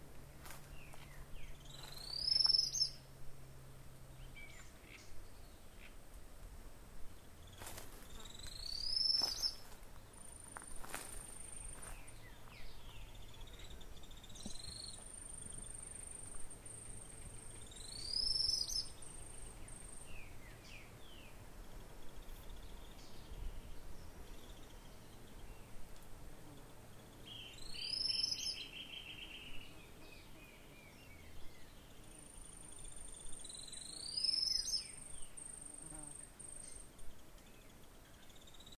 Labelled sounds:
Plain Inezia (Inezia inornata)
- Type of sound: song